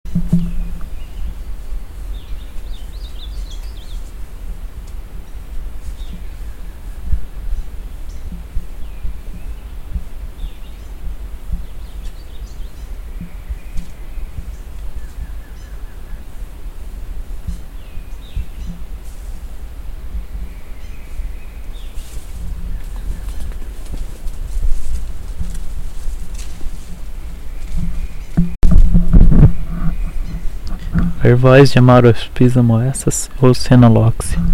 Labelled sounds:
Blackish-blue Seedeater (Amaurospiza moesta)
- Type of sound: song
- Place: Monte Alegre, Telêmaco Borba, Paraná, Brazil
- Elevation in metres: 850
- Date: 2011-10-10 06:00
- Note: FNJV 29435 - Casa da Floresta